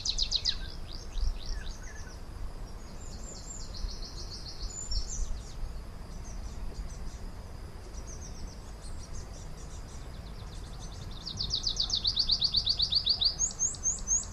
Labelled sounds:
Tree Pipit (Anthus trivialis)
- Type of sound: song